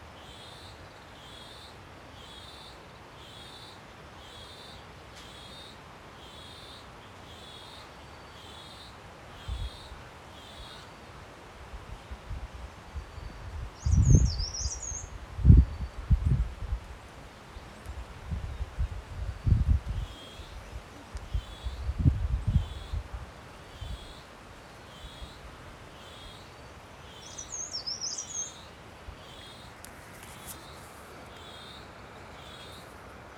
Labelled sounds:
Kloss's Leaf Warbler (Phylloscopus ogilviegranti)
- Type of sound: song